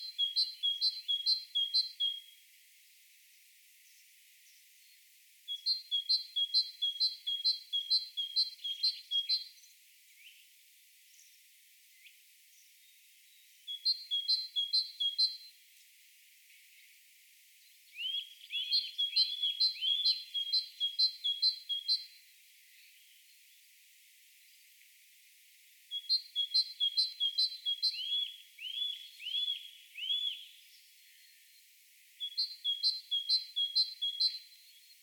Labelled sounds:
Great Tit (Parus major)
- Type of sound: song